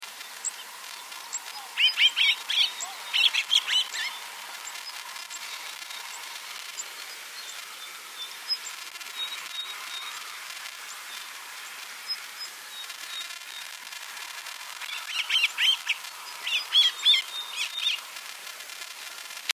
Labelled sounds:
Pied Starling (Lamprotornis bicolor)
- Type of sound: Song
- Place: Wakkerstroom, South Africa
- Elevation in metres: 1760
- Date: 2010-01-02 11:35